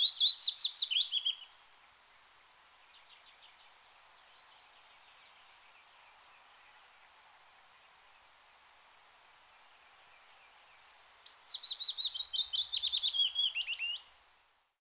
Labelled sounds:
Willow Warbler (Phylloscopus trochilus)
- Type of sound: song